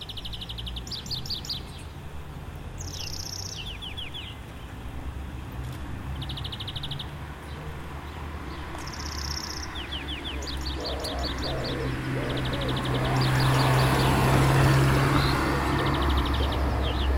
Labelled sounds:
European Greenfinch (Chloris chloris)
- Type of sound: song